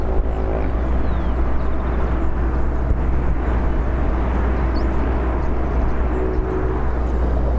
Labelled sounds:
Curve-billed Tinamou (Nothoprocta curvirostris)
- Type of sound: song
- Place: Pomasqui (near Quito), Camino empedrado a la comuidad de Velasco. Metropolitan District of Quito, Pichincha, Ecuador
- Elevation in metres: 2800
- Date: 2023-04-30 07:52
- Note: En el segundo 4